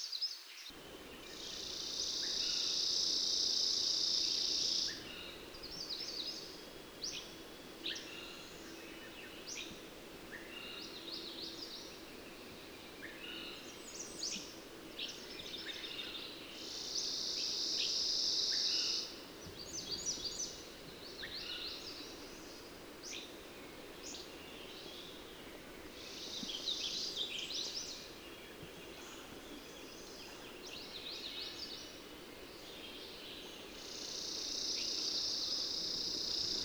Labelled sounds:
Chipping Sparrow (Spizella passerina)
- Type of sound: song